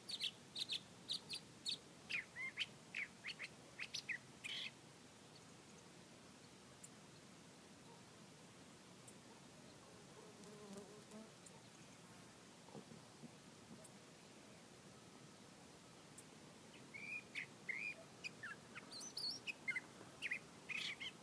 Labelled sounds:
California Thrasher (Toxostoma redivivum)
- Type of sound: song